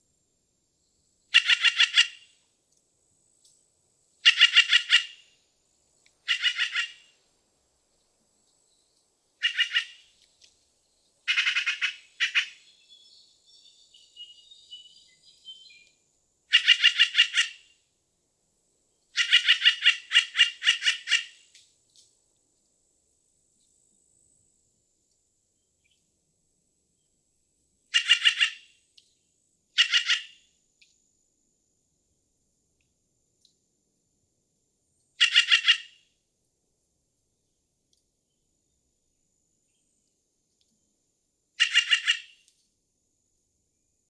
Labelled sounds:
Tufted Jay (Cyanocorax dickeyi)
- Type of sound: call